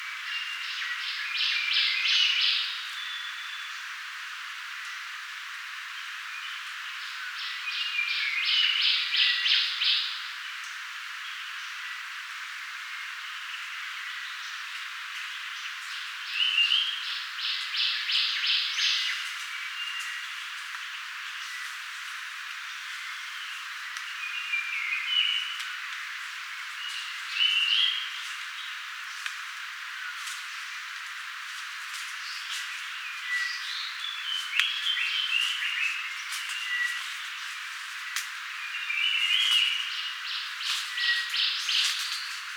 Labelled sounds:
Evergreen Forest Warbler (Bradypterus lopezi)
- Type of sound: song
- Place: Vikongwa camp and general area, Ndundulu, Udzungwa Mts, Tanzania
- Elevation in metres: 1385
- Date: 2018-11-02 06:31
- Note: Volume increase and high pass filter applied using Audacity